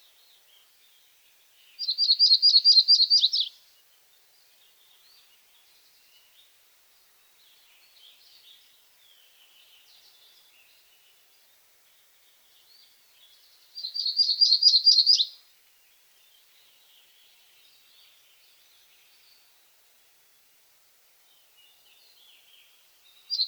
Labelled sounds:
Audubon's Warbler (Setophaga auduboni)
- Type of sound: song